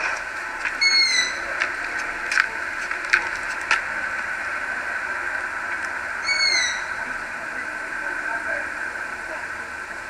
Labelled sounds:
Long-eared Owl (Asio otus)
- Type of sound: begging call